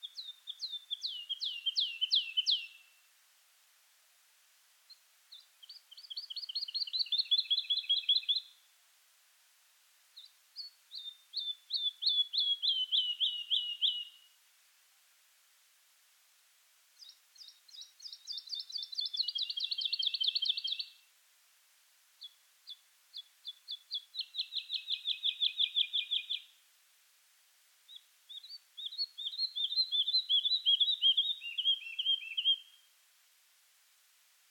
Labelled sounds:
Woodlark (Lullula arborea)
- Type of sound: song